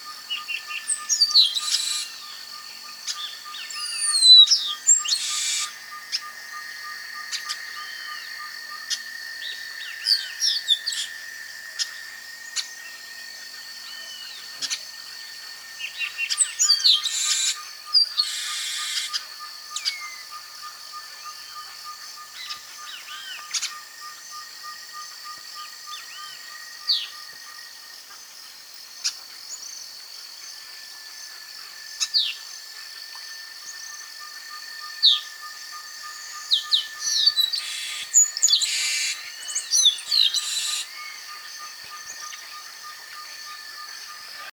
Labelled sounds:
Chestnut-capped Blackbird (Chrysomus ruficapillus)